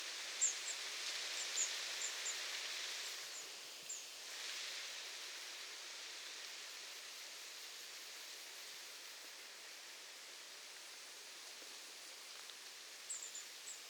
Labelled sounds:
Olive-backed Pipit (Anthus hodgsoni)
- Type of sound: call
- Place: Tosontsengel, Zavkhan, Mongolia
- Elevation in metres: 1700
- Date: 2022-09-08 12:00